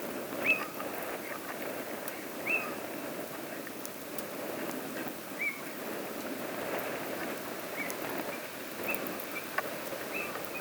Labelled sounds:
Little Owl (Athene noctua)